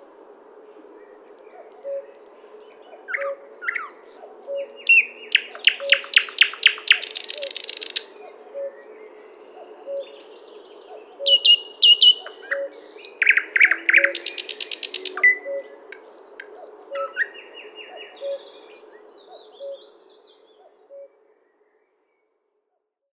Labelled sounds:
Thrush Nightingale (Luscinia luscinia)
- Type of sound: song